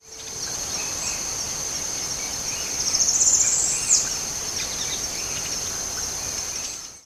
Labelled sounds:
Tropical Parula (Setophaga pitiayumi)
- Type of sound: song
- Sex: male
- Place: Laguna del Diario, Maldonado, Uruguay
- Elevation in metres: 5
- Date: 2013-04-20 09:00